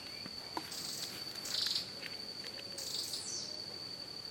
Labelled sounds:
Common Tody-Flycatcher (Todirostrum cinereum)
- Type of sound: song
- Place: Caturaí-Goiás Rio dos peixes, Brazil
- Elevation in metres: 700
- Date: 2023-05-09 8:46